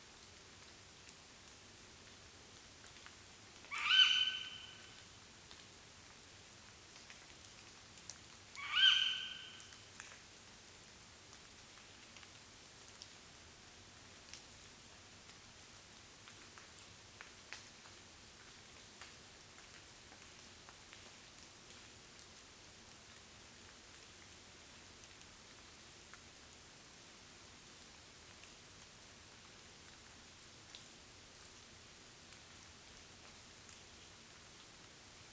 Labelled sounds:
Tawny Owl (Strix aluco)